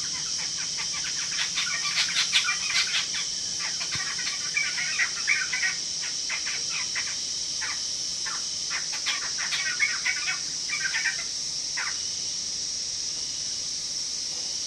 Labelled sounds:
Spangled Drongo (Dicrurus bracteatus)
- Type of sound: song